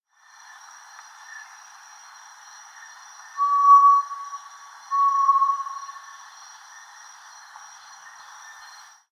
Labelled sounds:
Grey Tinamou (Tinamus tao)
- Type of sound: call
- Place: Nirgua area, San Felipe, Venezuela
- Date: 2007-08-15 18:30
- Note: ID certainty 100%. (Archiv. tape 511 side A track 124 seq. A)